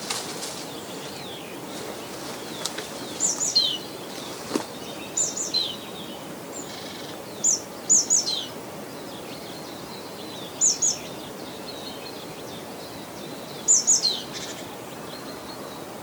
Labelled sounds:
Great Tit (Parus major)
- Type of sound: begging call, call
- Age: juvenile
- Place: Bobingen / Schwettinger -in Bayern, Germany
- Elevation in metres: 500
- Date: 2019-05-16 07:30
- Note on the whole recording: "..& warning" -- in the edge of a little heath...in dense bushes and trees - mixed forest and farm fields are 200 m away. -- sound was trapped . ..for 1:45:00 hours, between 07:30 to 09:15 h MEZ. -weather was fine with low wind. Place: (( KUSApoleSum1TRIrePilariIN-nr12Aheath34-02 )) ....(( SANKTU-Hege!! )) recorded with old brave ' Tascam DR 08 ' ...fastened 1 m above ground